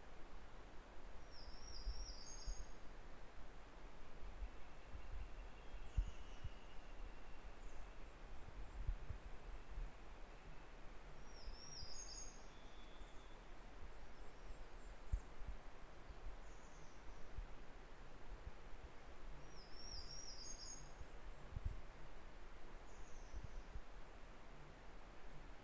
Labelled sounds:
Townsend's Warbler (Setophaga townsendi)
- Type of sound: song